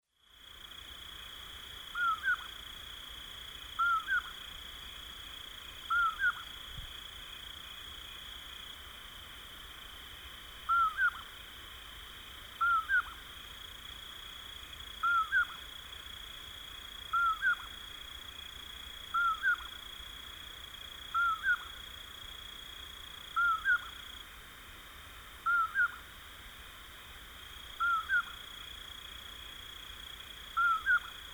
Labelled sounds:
Common Poorwill (Phalaenoptilus nuttallii)
- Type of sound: song
- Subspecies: adustus
- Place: Stockton Pass Campground, Graham County, Arizona, United States
- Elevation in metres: 1750
- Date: 2016-06-17 21:30